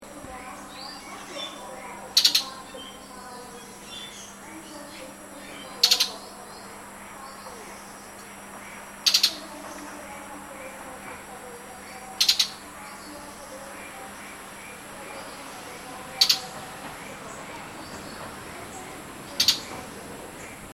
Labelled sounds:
Spectacled Spiderhunter (Arachnothera flavigaster)
- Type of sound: call
- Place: Sabah; Sepilok, Rainforest Discovery Centre (within 1km), Malaysia
- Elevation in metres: 40
- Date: 2009-10-10
- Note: Previously published on AVoCet as AV10512. Certainty: 100%. ID determined by: Seen calling. GPS: GPS. Habitat: Lowland Dipterocarp Forest edge in botanic garden